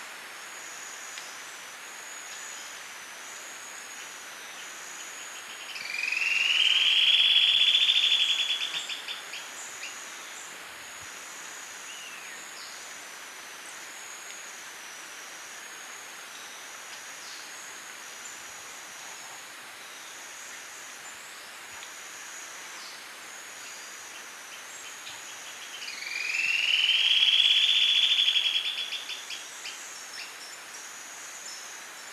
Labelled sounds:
Ceara Woodcreeper (Xiphorhynchus atlanticus)
- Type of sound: song